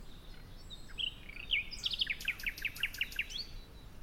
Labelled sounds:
Common Nightingale (Luscinia megarhynchos)
- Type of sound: song
- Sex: male
- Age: adult
- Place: Rebigue, Haute-Garonne, Occitanie, France
- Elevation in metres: 280
- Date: 2020-04-19 09:30